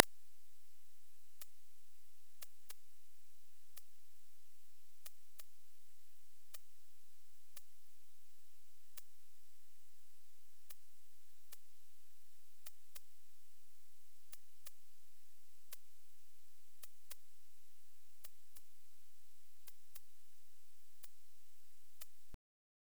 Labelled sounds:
Raymond's Bush-cricket (Yersinella raymondii)
- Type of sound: calling song
- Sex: male
- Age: adult
- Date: 2018-09-11 20:41
- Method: studio recording
- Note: original filename: Yersinellaraymondii2023_094 M00101.WAV, in Gazekäfig, dark